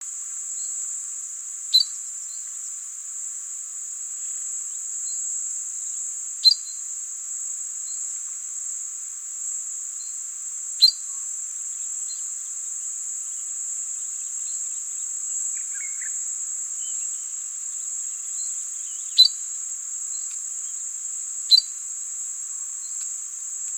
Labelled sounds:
Scarlet-tufted Sunbird (Nectarinia johnstoni)
- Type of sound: call
- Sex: female
- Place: TANZANIA: Njombe Region; Makete District, Mpanga-Kipengere Game Reserve, Tanzania
- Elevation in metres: 2600
- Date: 2016-09-27 17:30
- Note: Bird was perched and this is a contact call, sometimes used during